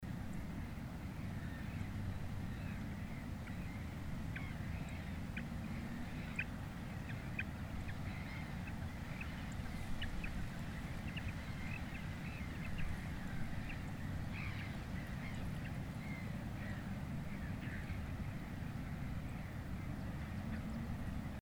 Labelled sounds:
Silvery Grebe (Podiceps occipitalis)
- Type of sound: call
- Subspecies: occipitalis
- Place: Lagunas Sanitarias de General Pico, Maraco, La Pampa, Argentina
- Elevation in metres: 120
- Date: 2011-11-09 16:50